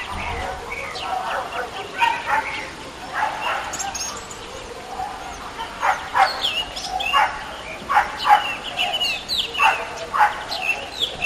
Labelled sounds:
Song Thrush (Turdus philomelos)
- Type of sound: song